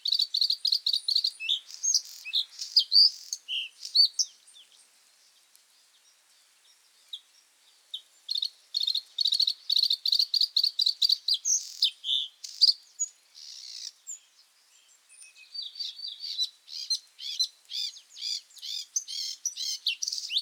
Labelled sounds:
Bluethroat (Luscinia svecica)
- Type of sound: song